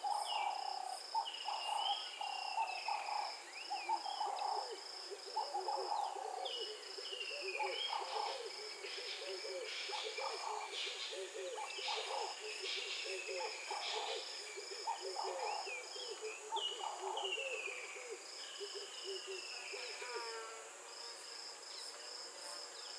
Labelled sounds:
Ring-necked Dove (Streptopelia capicola)
- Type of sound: call